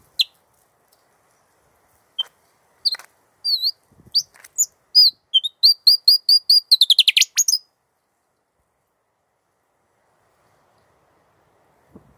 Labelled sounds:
Noisy Scrubbird (Atrichornis clamosus)
- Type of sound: song
- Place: Cheynes, City of Albany, Western Australia, Australia
- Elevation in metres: 20
- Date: 2021-12-09 14:30
- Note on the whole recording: High-pass filter run in Audacity to remove some background noise. All other NSB recordings from this date from the same recordist involve the same individual